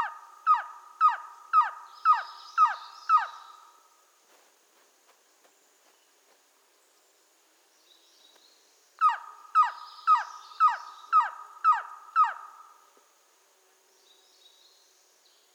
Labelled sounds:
Mountain Trogon (Trogon mexicanus)
- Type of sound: song